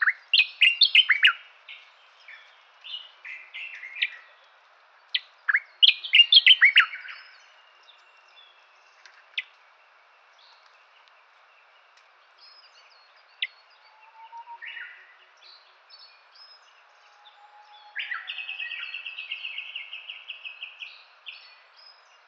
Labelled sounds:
Sakhalin Grasshopper Warbler (Helopsaltes amnicola)
- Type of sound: song